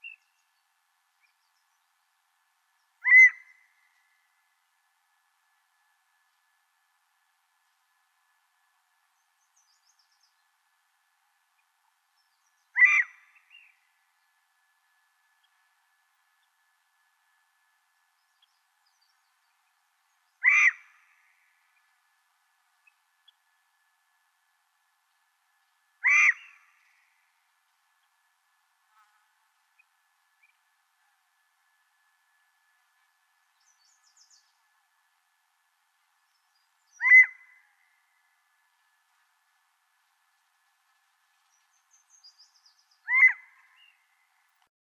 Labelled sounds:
Scaled Quail (Callipepla squamata)
- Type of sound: call